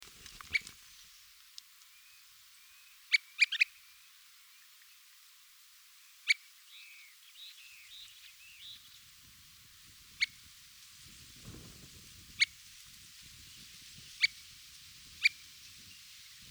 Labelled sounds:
Brown-crested Flycatcher (Myiarchus tyrannulus)
- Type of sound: call
- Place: Anápolis, Paraíba do Sul, Rio de Janeiro, Brazil
- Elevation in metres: 550
- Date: 2017-09-02 10:20